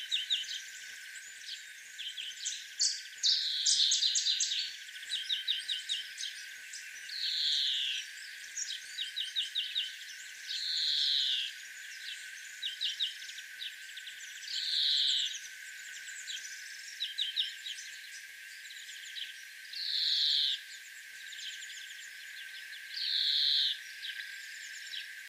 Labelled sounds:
European Greenfinch (Chloris chloris)
- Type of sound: song